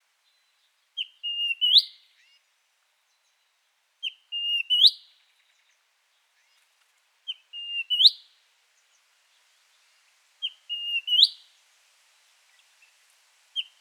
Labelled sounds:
Southern Scrub Robin (Drymodes brunneopygia)
- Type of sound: song
- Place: Nombinnie Nature Reserve, New South Wales, Australia
- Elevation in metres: 160
- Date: 2021-10-08 07:00